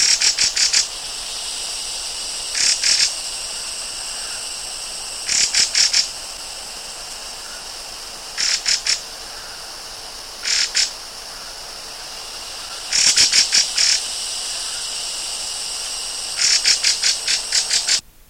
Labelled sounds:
Fruithunter (Chlamydochaera jefferyi)
- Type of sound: call